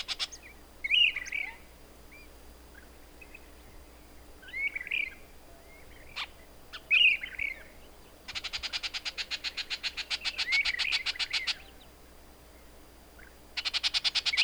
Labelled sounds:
Bullock's Oriole (Icterus bullockii)